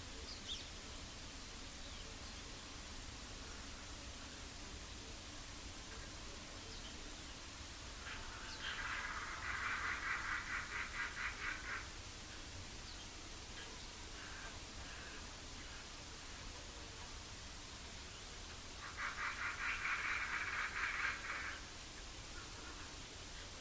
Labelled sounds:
European Roller (Coracias garrulus)
- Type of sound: call
- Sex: female, male
- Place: la lantejuela, sevilla, andalucía, Spain
- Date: 2016-04-07
- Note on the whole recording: En un cortijo avandonado. El lugar es un mosaico de barbechos, trigales y olivar de secano salpicado por algún arroyo y laguna